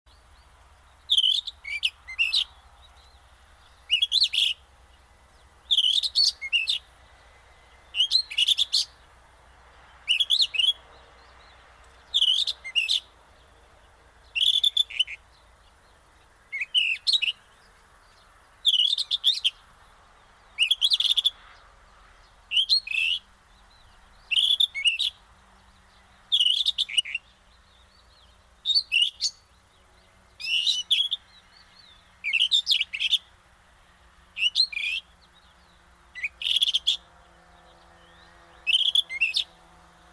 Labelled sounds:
Rufous-tailed Scrub Robin (Cercotrichas galactotes)
- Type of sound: song
- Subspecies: galactotes
- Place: bollullos par del condado, huelva, andalucía, Spain
- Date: 2016-07-03